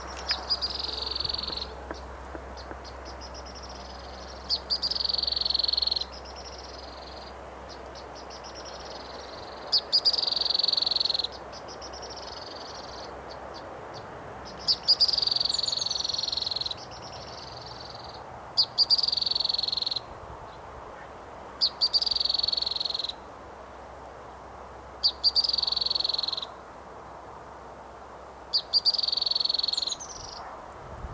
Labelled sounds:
Namaqua Warbler (Phragmacia substriata)
- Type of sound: song
- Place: Cradock (near Middelburg), Stormberg District, Eastern Cape, South Africa
- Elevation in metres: 1300
- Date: 2014-09-06 11:00
- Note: Birds seen in reeds beside a small dam